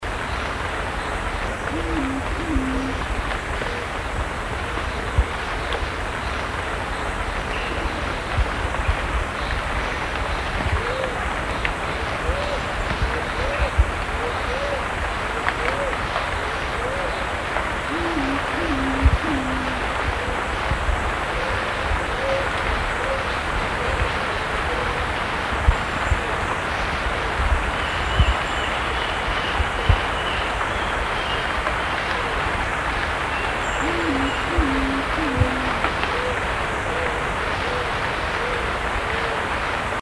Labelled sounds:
Chestnut-bellied Imperial Pigeon (Ducula brenchleyi)
- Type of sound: song
- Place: Tawaitara 3 km E Kirakira, Makira, Solomon Islands
- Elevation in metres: 20
- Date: 2006-11-24 16:45
- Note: Not seen. Tape ref. B 507-518